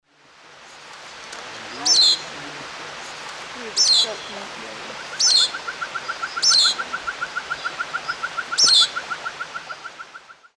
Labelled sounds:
Andean Slaty Thrush (Turdus nigriceps)
- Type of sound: call
- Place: Loja: 5 km W of Celica, Ecuador
- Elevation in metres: 1980